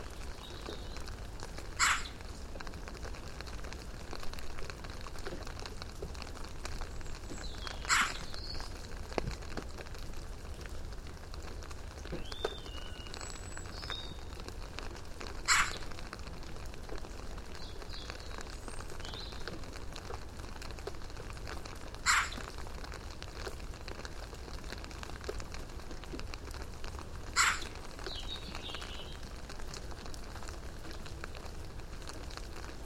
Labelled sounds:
Eurasian Magpie (Pica pica)